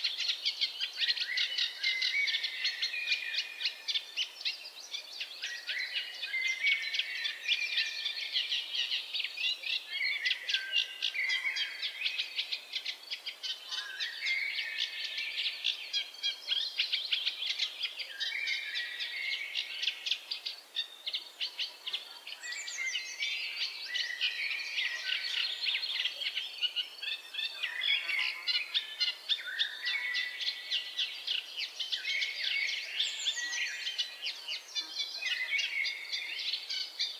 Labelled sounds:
Eurasian Reed Warbler (Acrocephalus scirpaceus)
- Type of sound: song